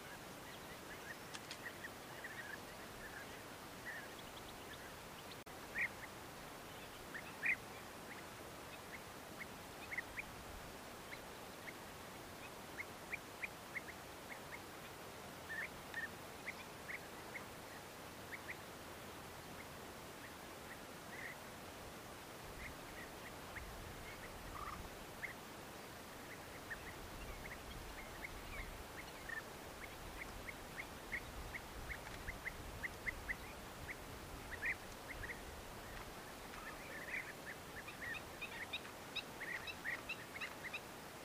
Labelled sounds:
European Bee-eater (Merops apiaster)